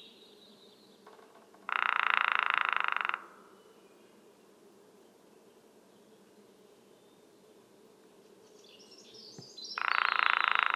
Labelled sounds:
Hairy Woodpecker (Leuconotopicus villosus)
- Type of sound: drumming